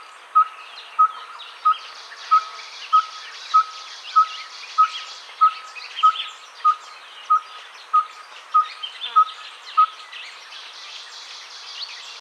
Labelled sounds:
Yellow-fronted Tinkerbird (Pogoniulus chrysoconus)
- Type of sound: song